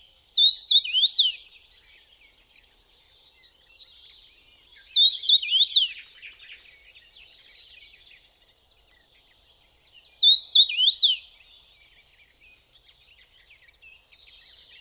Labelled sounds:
Common Rosefinch (Carpodacus erythrinus)
- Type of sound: song